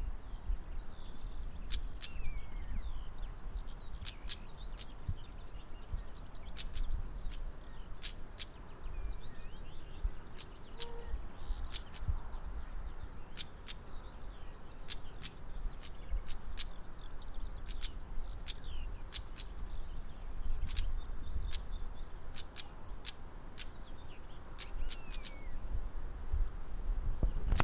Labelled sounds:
European Stonechat (Saxicola rubicola)
- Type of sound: alarm call